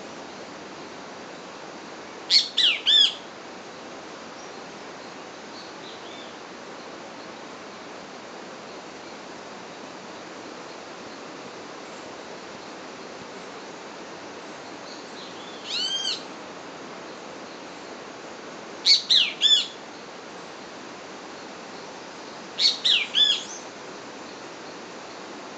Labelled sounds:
Great Kiskadee (Pitangus sulphuratus)
- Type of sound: song